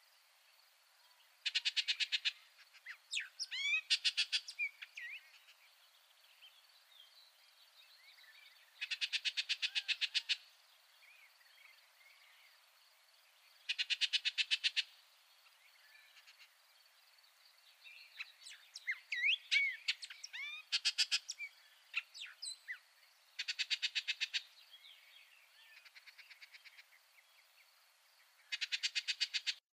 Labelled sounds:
Bullock's Oriole (Icterus bullockii)
- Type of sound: dawn song